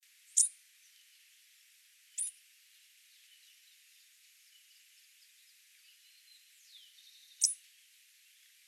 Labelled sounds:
Scarlet-bellied Mountain Tanager (Anisognathus igniventris)
- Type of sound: call
- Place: Huánuco: Carpish Tunnel, Peru
- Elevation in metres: 2000
- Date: 2015-06-09 08:00